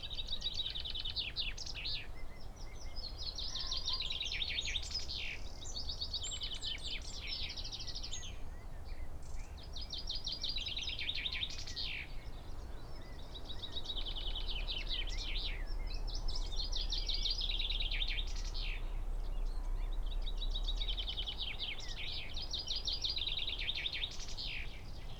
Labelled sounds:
Willow Warbler (Phylloscopus trochilus)
- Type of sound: song